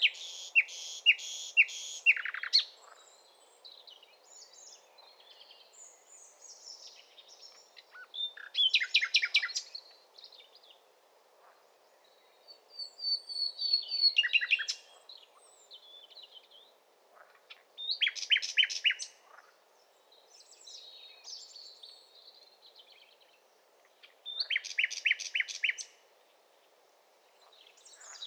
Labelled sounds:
Common Nightingale (Luscinia megarhynchos)
- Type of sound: song